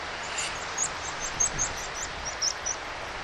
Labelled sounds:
European Rock Pipit (Anthus petrosus)
- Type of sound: flight call
- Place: Plouézec, Côtes-d'Armor, Bretagne, France
- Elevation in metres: 40
- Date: 2020-10-11 10:30